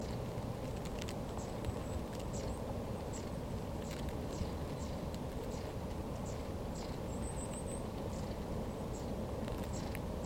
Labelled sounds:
Long-tailed Tit (Aegithalos caudatus)
- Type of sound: call
- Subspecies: caudatus
- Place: Tyresta National Park, Sweden
- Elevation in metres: 40
- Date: 2012-03-20